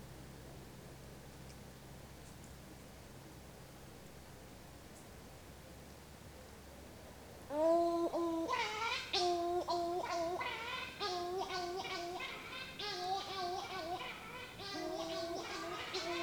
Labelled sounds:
Cory's Shearwater (Calonectris borealis)
- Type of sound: song